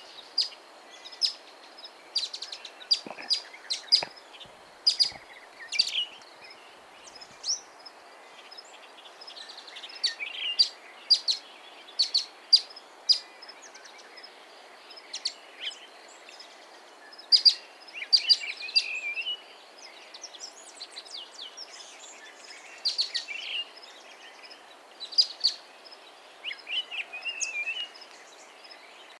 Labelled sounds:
Speckled Mousebird (Colius striatus)
- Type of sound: call